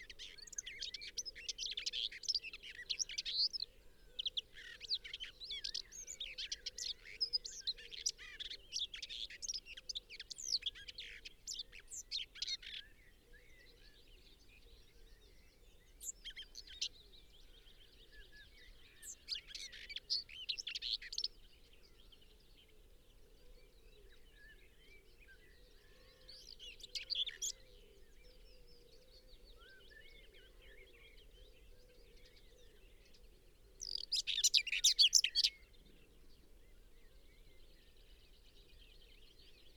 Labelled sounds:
Common Whitethroat (Curruca communis)